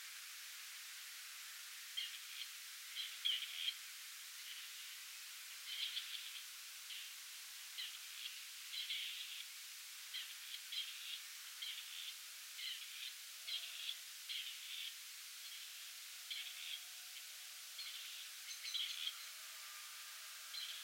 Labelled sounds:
Grey Partridge (Perdix perdix)